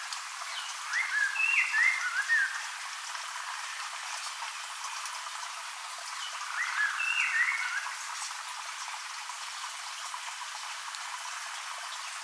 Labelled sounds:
African Hill Babbler (Sylvia abyssinica)
- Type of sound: song
- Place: Dibililo camp, Mafwemiro forest, Mpwapwa, Dodoma Region, Tanzania
- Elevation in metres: 1972
- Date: 2019-06-22 18:13